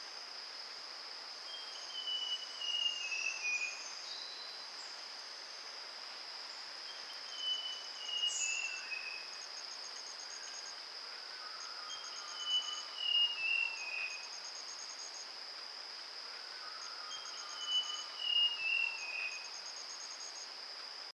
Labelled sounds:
Rusty Mouse-warbler (Origma murina)
- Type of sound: song